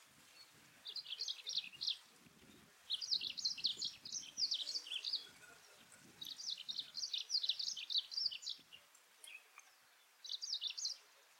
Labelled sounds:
Reichenow's Seedeater (Crithagra reichenowi)
- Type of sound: song
- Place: Lake Elementaita, Kenya
- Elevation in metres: 1800
- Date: 2015-06-26 09:30